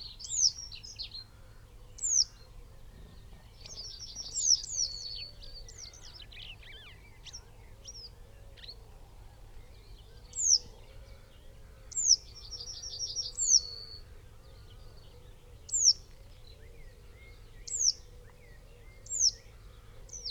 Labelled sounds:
Western Yellow Wagtail (Motacilla flava)